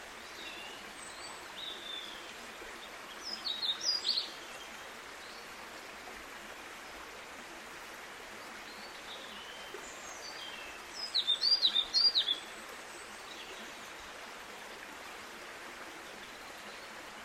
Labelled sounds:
European Pied Flycatcher (Ficedula hypoleuca)
- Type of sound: song